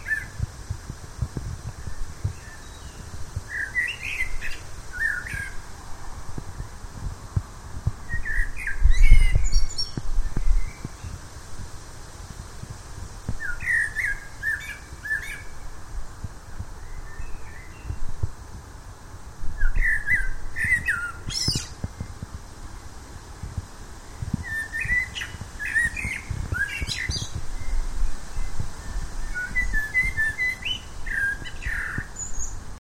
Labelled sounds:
Common Blackbird (Turdus merula)
- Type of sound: song